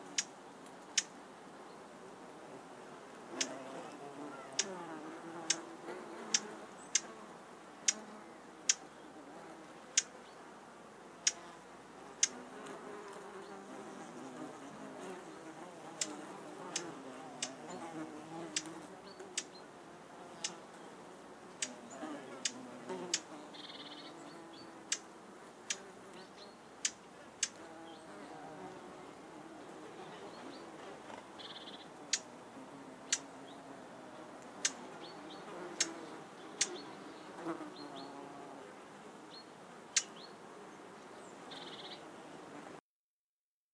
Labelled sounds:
Eurasian Blackcap (Sylvia atricapilla)
- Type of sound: call